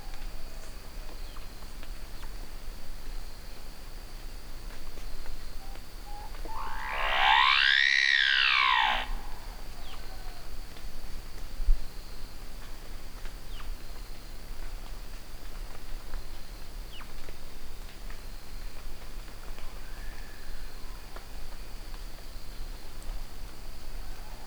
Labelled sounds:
Wattled Guan (Aburria aburri)
- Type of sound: song